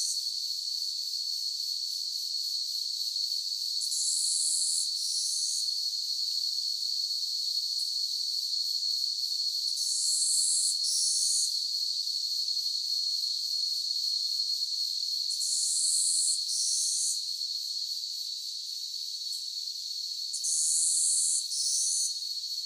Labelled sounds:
Orange-billed Sparrow (Arremon aurantiirostris)
- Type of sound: song